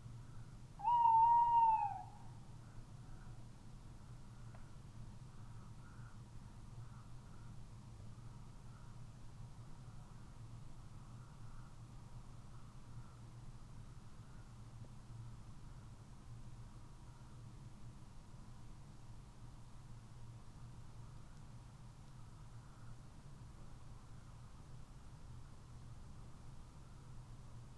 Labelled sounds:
Tawny Owl (Strix aluco)
- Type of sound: call